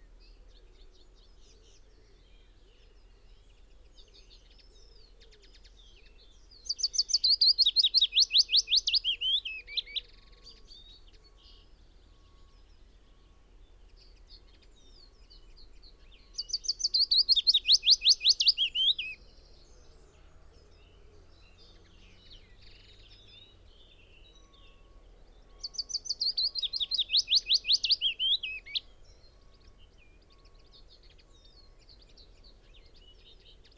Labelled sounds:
Willow Warbler (Phylloscopus trochilus)
- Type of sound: song